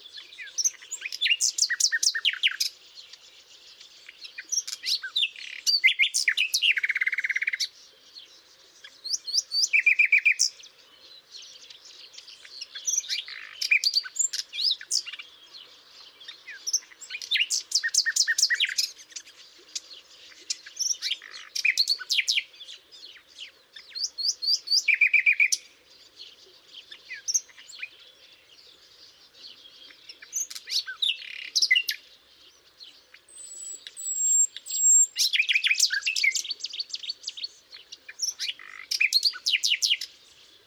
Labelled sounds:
Common Nightingale (Luscinia megarhynchos)
- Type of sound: song